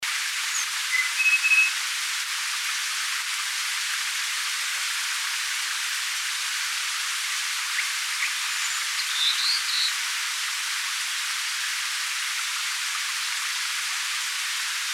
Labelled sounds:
Brown-chested Jungle Flycatcher (Cyornis brunneatus)
- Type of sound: song
- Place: Emei Feng, Fujian, China
- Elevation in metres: 1300
- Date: 2014-05-14 06:35
- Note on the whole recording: Same bird as XC186675, XC186673